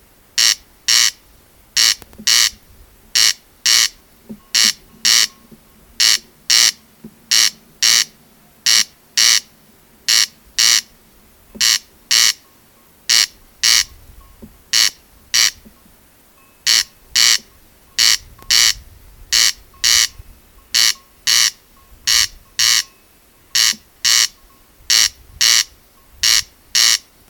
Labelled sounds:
Corn Crake (Crex crex)
- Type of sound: song